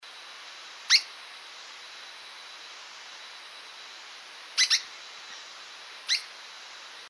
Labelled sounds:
White-throated Spadebill (Platyrinchus mystaceus)
- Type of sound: call
- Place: Estação Ecológica de Bananal, Bananal, São Paulo, Brazil
- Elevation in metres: 1350
- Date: 1995-03-18 17:30
- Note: DCB 070-11